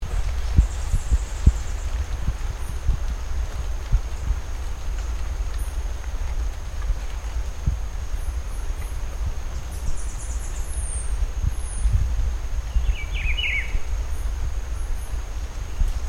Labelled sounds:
Rufous-browed Peppershrike (Cyclarhis gujanensis)
- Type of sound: song
- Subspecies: cearensis
- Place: Tocantins, Brazil
- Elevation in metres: 150
- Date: 2009-04-21 07:30